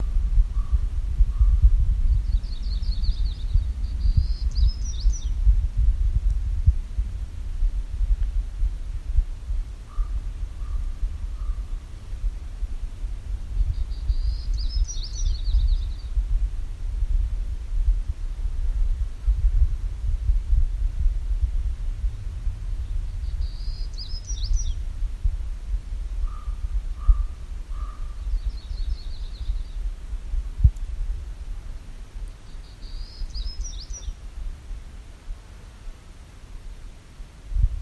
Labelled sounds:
Townsend's Warbler (Setophaga townsendi)
- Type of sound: song
- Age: adult
- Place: Peshastin, Chelan County, Washington, United States
- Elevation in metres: 1200
- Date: 2021-05-16 11:43
- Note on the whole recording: Recorded with Voice Record Pro on iPhone7, normalized to -3dB and converted to mp3. Beginning and end trimmed to remove noises by the recordist but otherwise no modifications. Bird was singing from the top of an evergreen tree